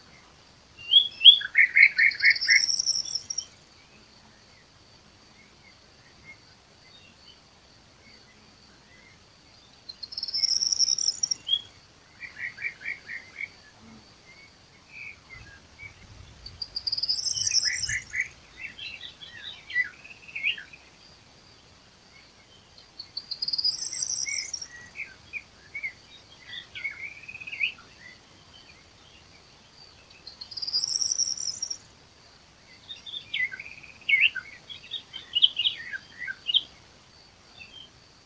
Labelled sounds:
Eastern Orphean Warbler (Curruca crassirostris)
- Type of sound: song